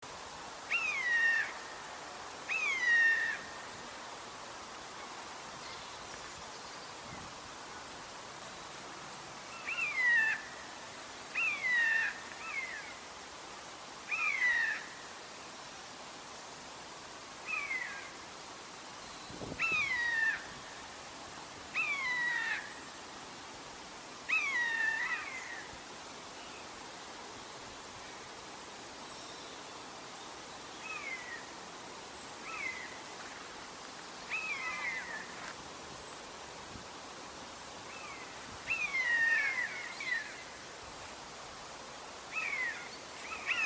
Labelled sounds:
Common Buzzard (Buteo buteo)
- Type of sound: call
- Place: Parque do Bom Jesus (near Braga), Braga, Braga, Portugal
- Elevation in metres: 400
- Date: 2020-02-04 11:22